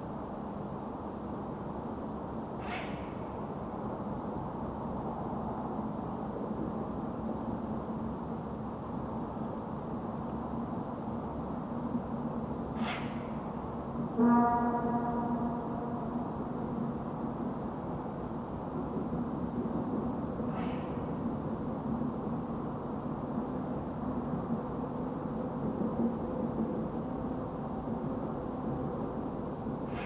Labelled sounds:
Ural Owl (Strix uralensis)
- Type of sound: call